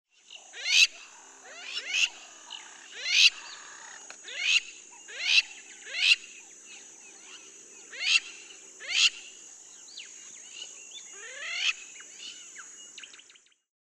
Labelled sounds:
Crowned Lapwing (Vanellus coronatus)